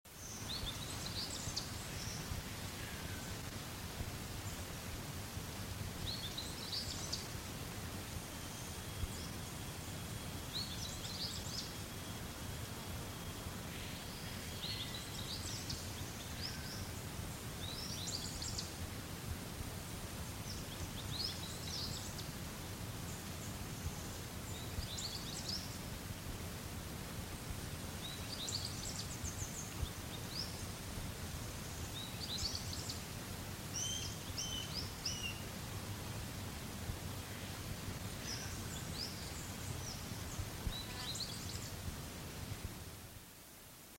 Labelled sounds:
Plumbeous Euphonia (Euphonia plumbea)
- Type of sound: song
- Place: San Carlos del Rio Negro, Amazonas, Venezuela
- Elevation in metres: 119
- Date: 1985-04-22